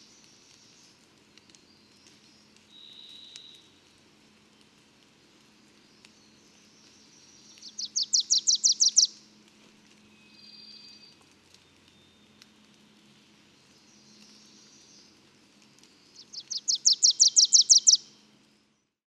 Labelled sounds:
Wilson's Warbler (Cardellina pusilla)
- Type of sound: song